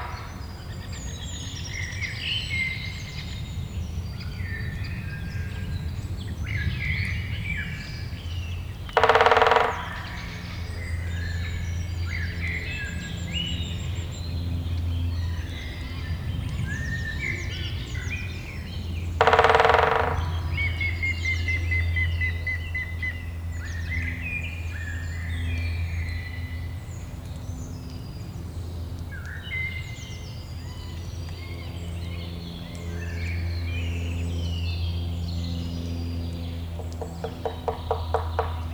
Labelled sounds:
Great Spotted Woodpecker (Dendrocopos major)